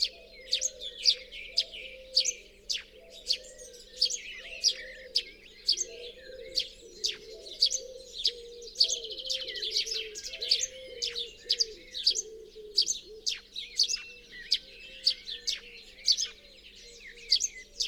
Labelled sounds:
Eurasian Tree Sparrow (Passer montanus)
- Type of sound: call